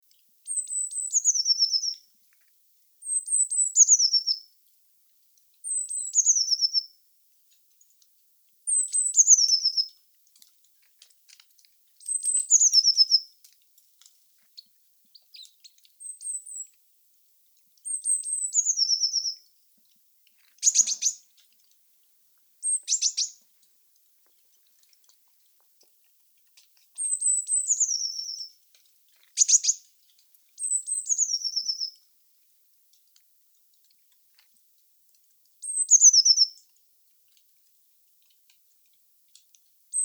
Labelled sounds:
Eurasian Blue Tit (Cyanistes caeruleus)
- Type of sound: call, song
- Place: Furnes, Hosbjor, county of Hedmark, Norway
- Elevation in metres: 420
- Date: 2014-02-18 14:00